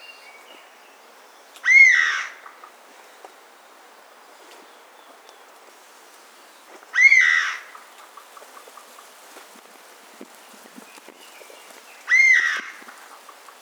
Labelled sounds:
Chinese Bamboo Partridge (Bambusicola thoracicus)